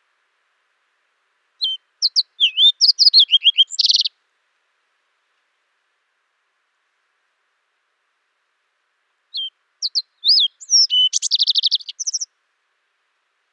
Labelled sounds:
Slate-colored Fox Sparrow (Passerella schistacea)
- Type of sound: song